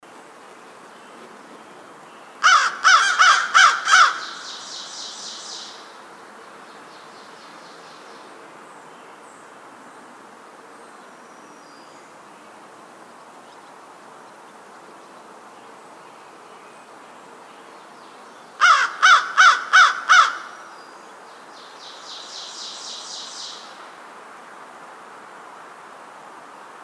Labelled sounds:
American Crow (Corvus brachyrhynchos)
- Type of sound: call
- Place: Lowden-Miller State Forest, Ogle County, Illinois, United States
- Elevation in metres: 240
- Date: 2016-05-07 09:03